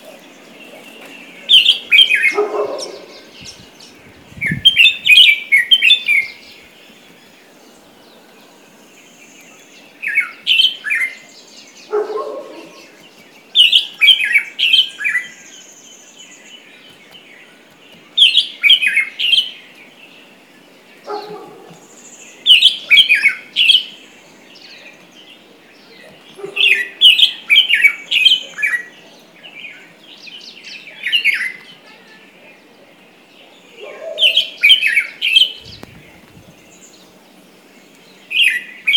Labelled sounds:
Red-whiskered Bulbul (Pycnonotus jocosus)
- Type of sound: song